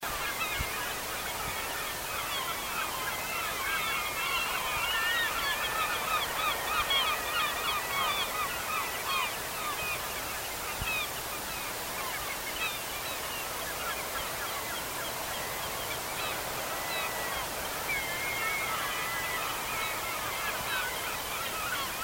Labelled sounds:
American Herring Gull (Larus smithsonianus)
- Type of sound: call
- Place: Cape Sable Island, Nova Scotia, Canada
- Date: 2015-07-04 20:15
- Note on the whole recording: A colony of 150-200 gulls. Some Great Black-backed Gulls among them